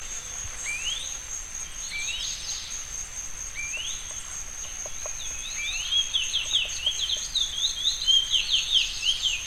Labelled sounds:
Long-tailed Tyrant (Colonia colonus)
- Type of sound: call
- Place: Carajás, Salobo area, Pará, Brazil
- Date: 2005-01-12 10:00
- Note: ID certainty 80%. (Archiv. tape 352 side B track 24 seq. A)